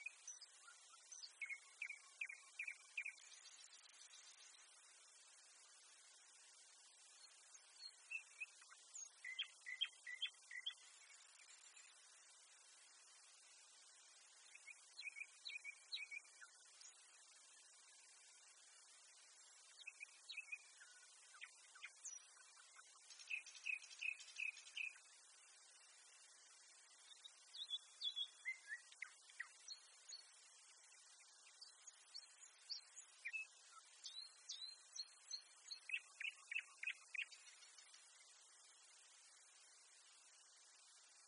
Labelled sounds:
Thrush Nightingale (Luscinia luscinia)
- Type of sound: song